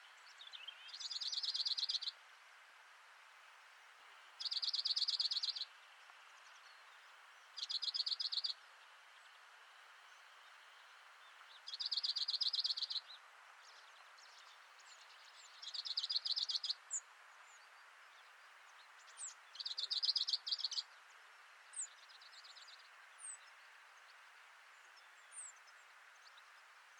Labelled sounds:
Cirl Bunting (Emberiza cirlus)
- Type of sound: male song and female call at the end of the recording
- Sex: female, male
- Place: Gatteville-le-Phare, Manche, Normandie, France
- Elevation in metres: 0
- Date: 2018-10-20 10:30